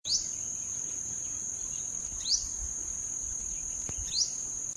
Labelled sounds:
Brown-throated Sunbird (Anthreptes malacensis)
- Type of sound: call
- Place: Lampang, Mueang Lampang District, Lampang, Thailand
- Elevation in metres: 240
- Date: 2017-07-15 10:00